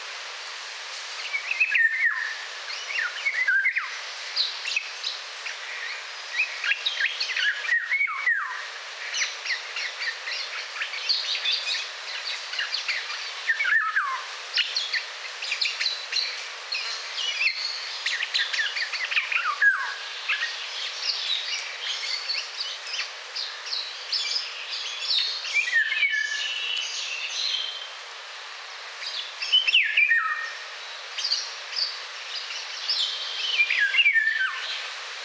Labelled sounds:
Eurasian Golden Oriole (Oriolus oriolus)